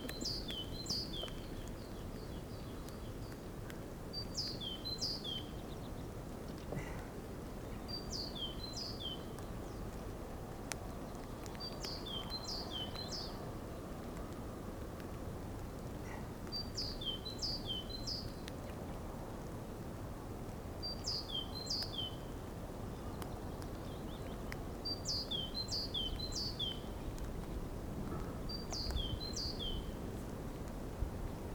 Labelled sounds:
Great Tit (Parus major)
- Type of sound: song